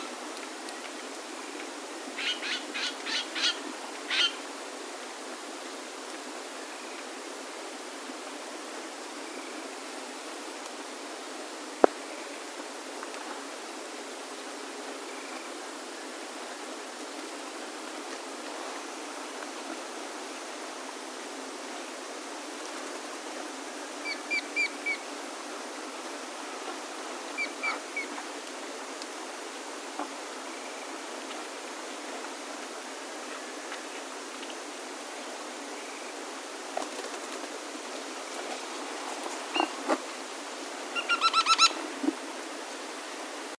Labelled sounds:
Northern Mountain Cacique (Cacicus leucoramphus)
- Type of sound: call